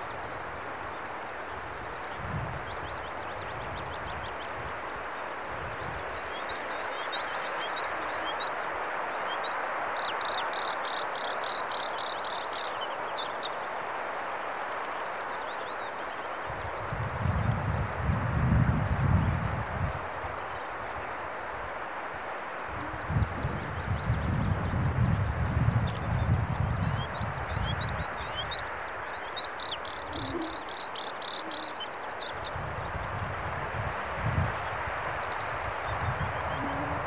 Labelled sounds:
Bluethroat (Luscinia svecica)
- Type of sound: song